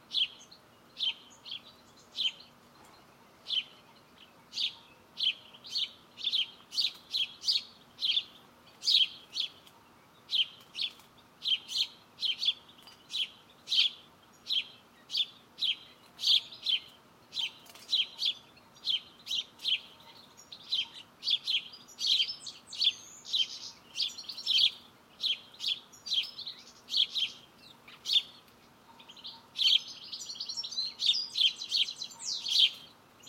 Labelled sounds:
House Sparrow (Passer domesticus)